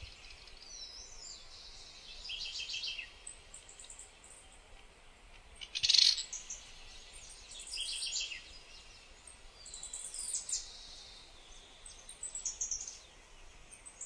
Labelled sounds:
Slaty Elaenia (Elaenia strepera)